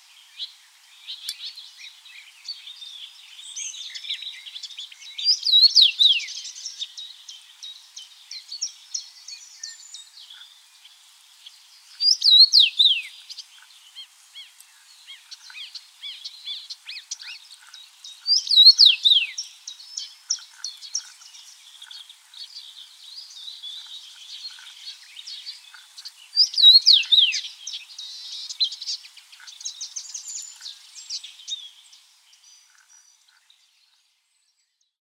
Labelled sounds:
Common Rosefinch (Carpodacus erythrinus)
- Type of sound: song